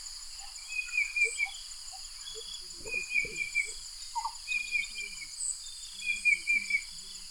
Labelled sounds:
Banded Bay Cuckoo (Cacomantis sonneratii)
- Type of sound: song
- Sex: male
- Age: adult
- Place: eBird hotspot: Baan Maka Nature Lodge, Kaeng Krachan, Thailand
- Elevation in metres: 130
- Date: 2023-11-04 07:00